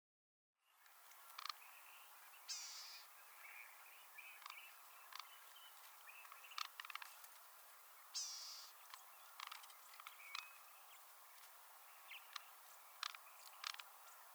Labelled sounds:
Wrentit (Chamaea fasciata)
- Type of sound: call
- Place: Otay Lakes, San Diego Co., California, United States
- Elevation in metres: 140
- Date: 2012-02-22 08:48